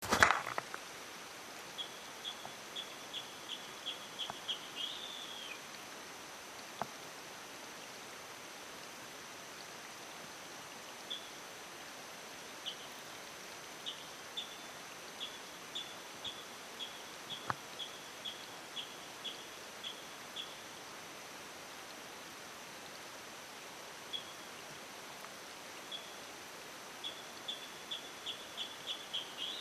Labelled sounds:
Water Rail (Rallus aquaticus)
- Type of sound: song
- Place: Radøy, Hordaland, Norway
- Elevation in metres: 20
- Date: 2015-06-12 01:30